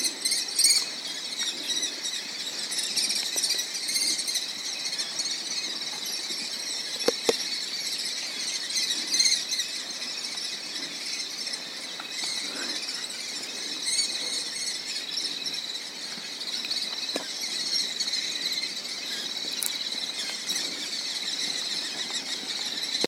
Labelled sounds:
Amur Falcon (Falco amurensis)